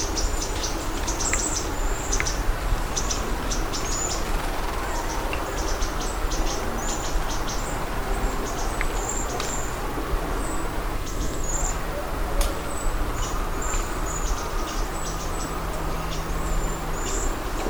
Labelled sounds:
Audubon's Warbler (Setophaga auduboni)
- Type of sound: call